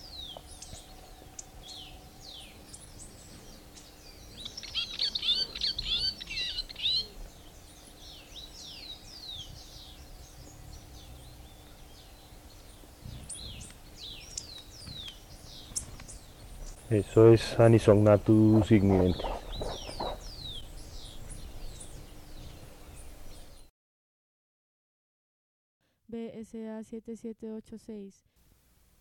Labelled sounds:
Scarlet-bellied Mountain Tanager (Anisognathus igniventris)